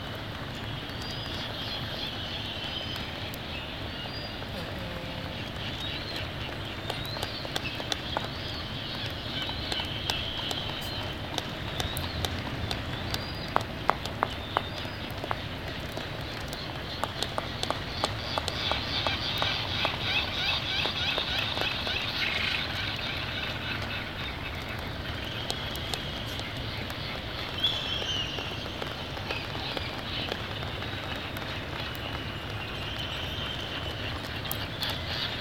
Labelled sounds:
Laysan Albatross (Phoebastria immutabilis)